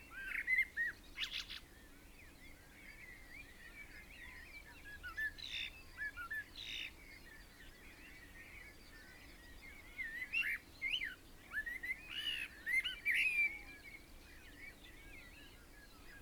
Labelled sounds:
Common Blackbird (Turdus merula)